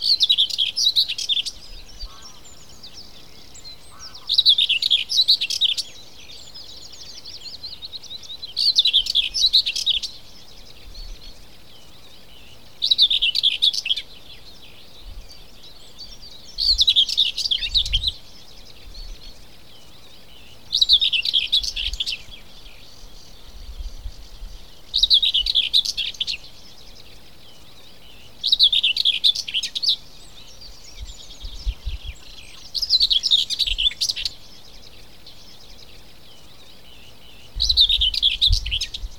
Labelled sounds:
Common Whitethroat (Curruca communis)
- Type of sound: song